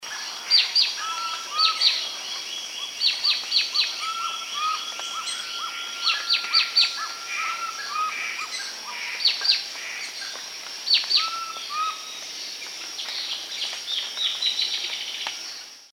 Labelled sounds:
Striated Antbird (Drymophila devillei)
- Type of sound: call, song, st1 male song, st3 multiple note call
- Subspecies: subochracea
- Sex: male
- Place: Cristalino Jungle Lodge, MT, Brazil
- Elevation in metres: 250
- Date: 2000-09-16 06:12
- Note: Bamboo